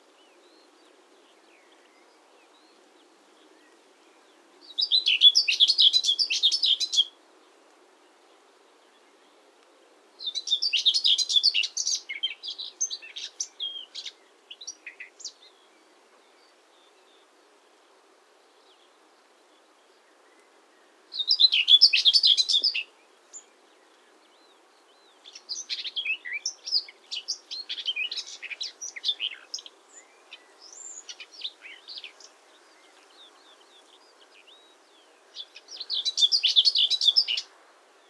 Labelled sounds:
Common Whitethroat (Curruca communis)
- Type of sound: song